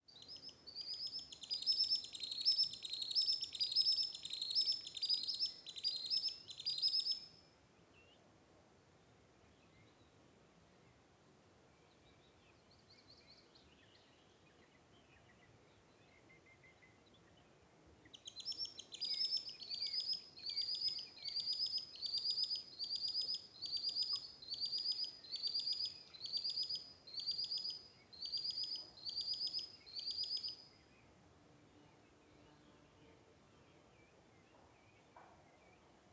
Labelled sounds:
Common Sandpiper (Actitis hypoleucos)
- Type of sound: song
- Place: Leksand, Leksand Municipality, Dalarna County, Sweden
- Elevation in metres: 260
- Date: 2023-05-20 22:50